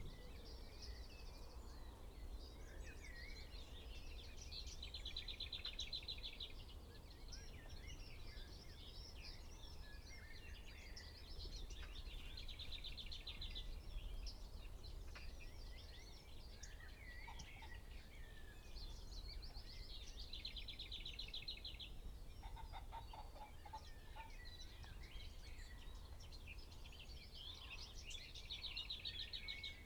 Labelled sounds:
Willow Warbler (Phylloscopus trochilus)
- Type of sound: song